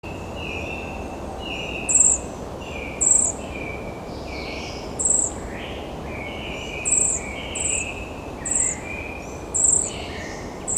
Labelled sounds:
Collared Flycatcher (Ficedula albicollis)
- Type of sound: begging call
- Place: Cheboksary, gorod Cheboksary, Chuvashskaya Respublika, Russian Federation
- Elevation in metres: 70
- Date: 2015-06-22 13:00